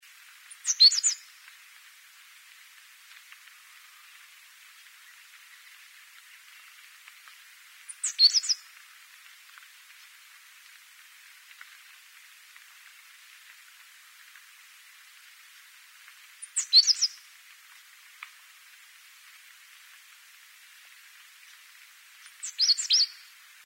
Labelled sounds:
Fulvous-headed Brushfinch (Atlapetes fulviceps)
- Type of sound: song
- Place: Alarachi, Tarija, Bolivia
- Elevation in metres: 1850
- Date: 2004-08-09 7:17